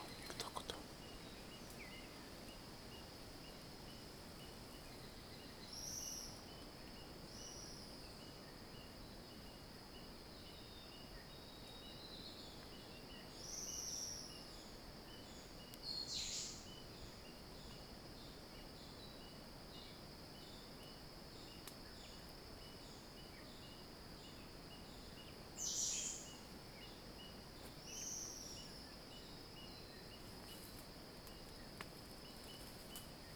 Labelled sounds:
Melanesian Thicketbird (Cincloramphus whitneyi)
- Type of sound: song